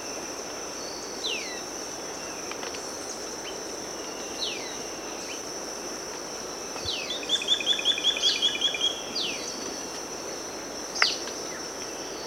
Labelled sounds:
Scarlet-rumped Cacique (Cacicus microrhynchus)
- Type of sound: song